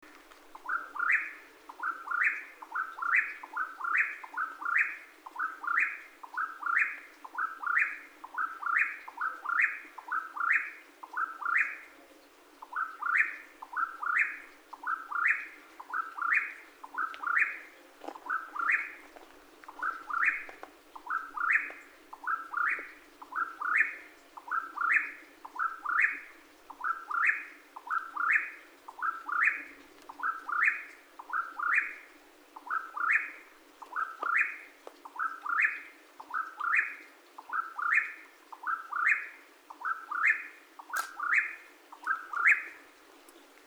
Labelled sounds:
Mexican Whip-poor-will (Antrostomus arizonae)
- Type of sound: Song
- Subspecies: arizonae
- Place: Madera Canyon, Continental, AZ, United States
- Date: 2009-05-08